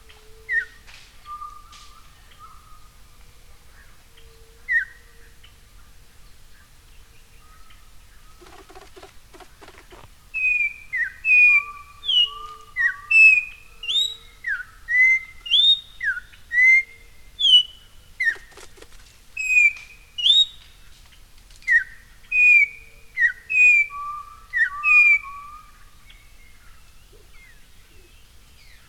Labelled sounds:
Orange-backed Troupial (Icterus croconotus)
- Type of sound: ID certainty 100%. (Archiv. tape 378 side B track 15 seq. B)